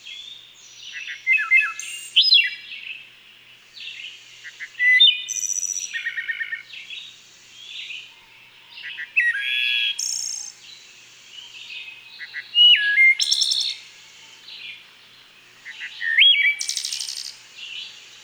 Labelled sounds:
Wood Thrush (Hylocichla mustelina)
- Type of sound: dawn song